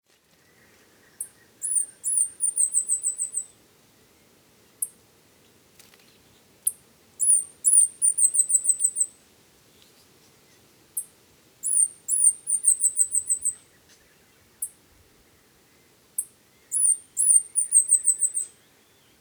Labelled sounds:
Sao Francisco Sparrow (Arremon franciscanus)
- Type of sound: song
- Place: Estrada para Mucugê, Palmeiras-BA, Bahia, Brazil
- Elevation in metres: 800
- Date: 2021-04-06 08:00